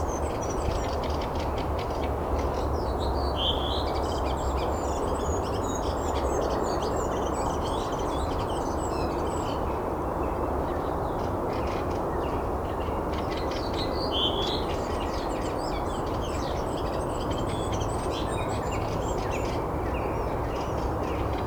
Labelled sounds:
Redwing (Turdus iliacus)
- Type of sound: song